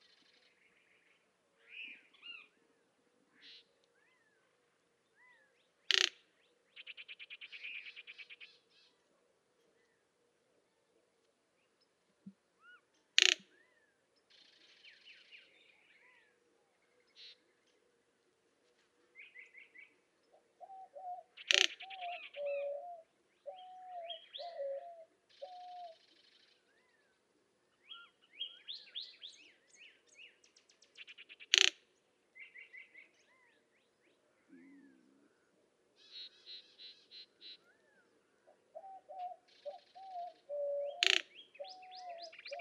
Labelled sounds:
Greater Roadrunner (Geococcyx californianus)
- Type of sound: bill rattle